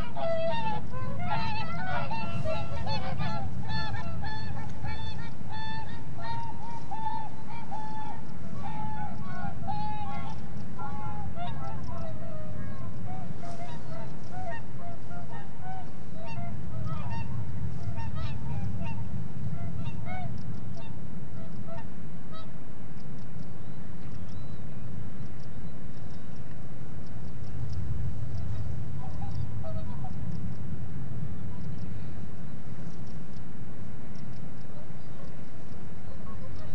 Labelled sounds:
Whooper Swan (Cygnus cygnus)
- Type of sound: flight call